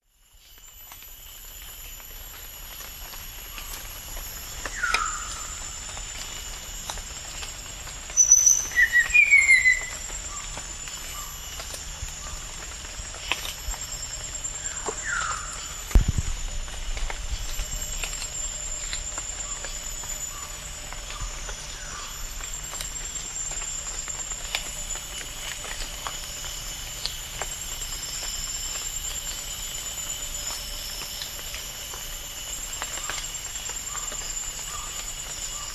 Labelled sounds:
Brown-chested Jungle Flycatcher (Cyornis brunneatus)
- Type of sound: song
- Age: juvenile
- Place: Johor, Panti Forest Reserve, Malaysia
- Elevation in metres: 30
- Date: 2013-02-24 08:30